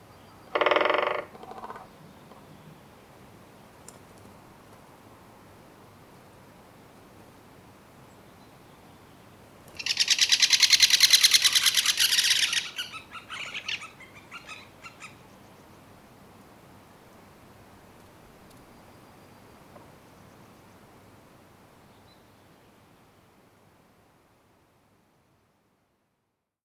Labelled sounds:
Great Spotted Woodpecker (Dendrocopos major)